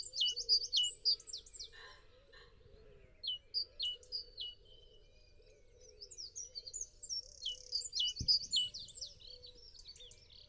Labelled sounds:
Great Tit (Parus major)
- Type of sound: song
- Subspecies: newtoni
- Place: Ryedale District (near Helperthorpe), North Yorkshire, England, United Kingdom
- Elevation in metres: 80
- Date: 2018-03-24 04:38